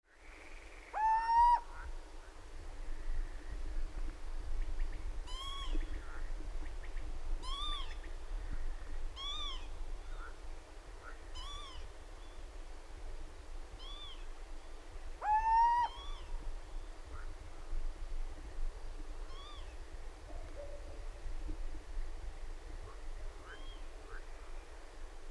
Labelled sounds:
Little Owl (Athene noctua)
- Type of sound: song
- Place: Gmina Wieczfnia Kościelna, mławski, mazowieckie, Poland
- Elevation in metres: 130
- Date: 2017-06-11 00:00